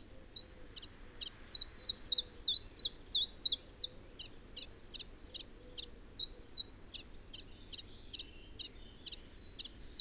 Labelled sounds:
Common Chiffchaff (Phylloscopus collybita)
- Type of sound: song